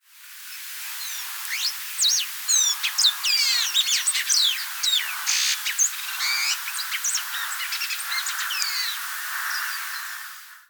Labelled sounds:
Yellow-winged Blackbird (Agelasticus thilius)
- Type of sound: song, trill
- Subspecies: thilius
- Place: Tranque La Cadellada, Batuco, Región Metropolitana, Chile
- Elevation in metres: 500
- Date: 2019-06-23 11:30